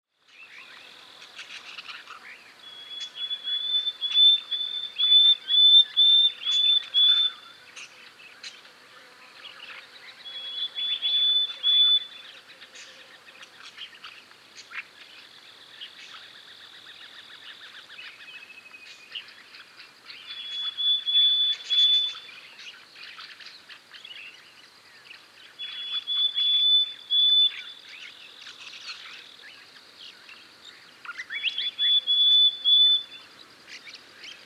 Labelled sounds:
Pied Honeyeater (Certhionyx variegatus)
- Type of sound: song
- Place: Mount Wood Homestead area, Sturt NP, New South Wales, Australia
- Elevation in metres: 130
- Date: 2020-08-27 16:30